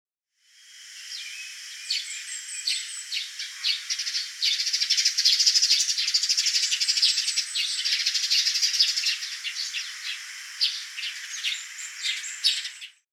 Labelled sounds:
Eurasian Tree Sparrow (Passer montanus)
- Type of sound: call
- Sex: male
- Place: Tawau Hills Park HQ, Sabah, Malaysia
- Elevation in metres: 280
- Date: 2019-09-06 09:30